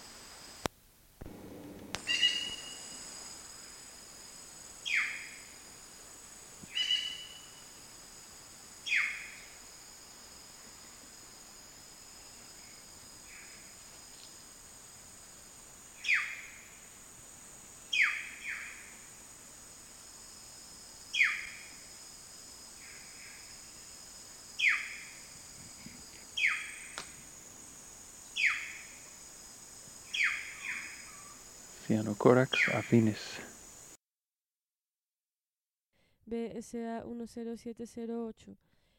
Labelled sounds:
Black-chested Jay (Cyanocorax affinis)
- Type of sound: song